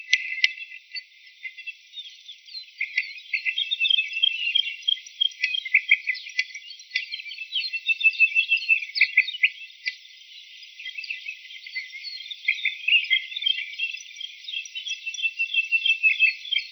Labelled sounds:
Orange-breasted Bushshrike (Chlorophoneus sulfureopectus)
- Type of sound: song
- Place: Klerksdorp, Southern DC, North West, South Africa
- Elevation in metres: 1500
- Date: 2018-01-11 05:30
- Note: Bird was on far side of large open cattle kraal in thick bush. Only just managed to catch these few calls